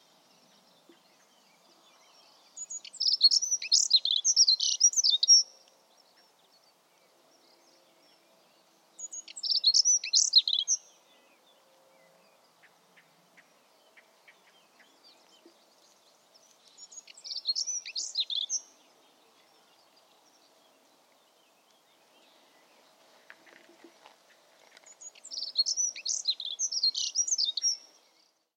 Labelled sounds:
Dunnock (Prunella modularis)
- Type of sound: song